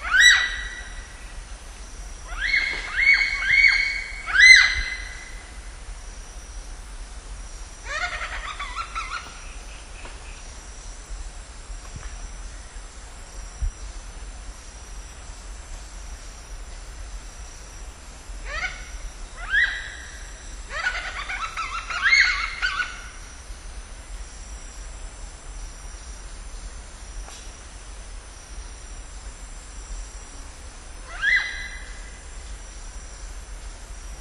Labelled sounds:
Tickell's Brown Hornbill (Anorrhinus tickelli)
- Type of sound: call